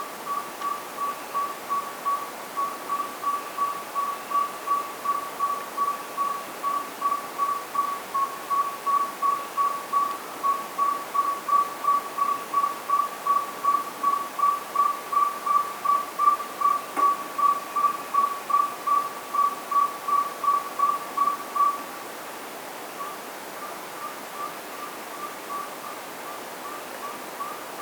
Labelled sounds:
Northern Saw-whet Owl (Aegolius acadicus)
- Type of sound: song